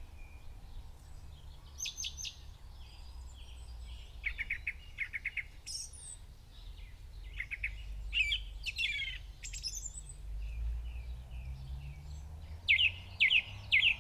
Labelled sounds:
Song Thrush (Turdus philomelos)
- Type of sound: song